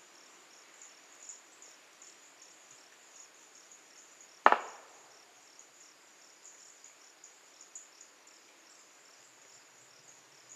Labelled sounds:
Robust Woodpecker (Campephilus robustus)
- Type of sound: drumming